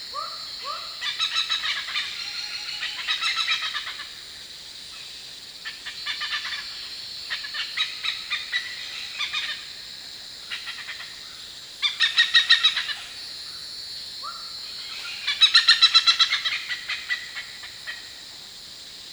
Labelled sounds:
Oriental Pied Hornbill (Anthracoceros albirostris)
- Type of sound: call